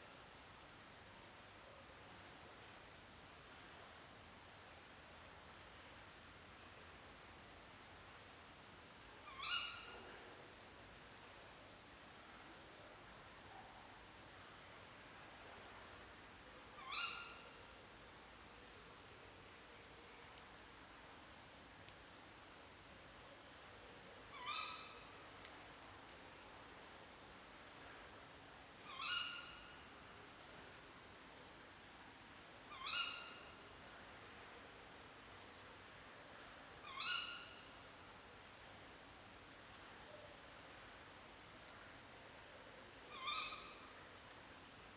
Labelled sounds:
Tawny Owl (Strix aluco)